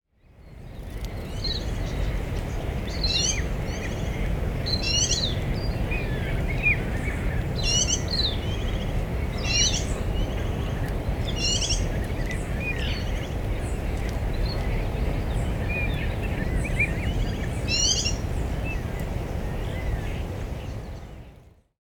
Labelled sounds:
Silvereye (Zosterops lateralis)
- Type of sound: call
- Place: Ansons Bay, Break O'Day Council, Tasmania, Australia
- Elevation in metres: 10
- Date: 2020-11-22 08:30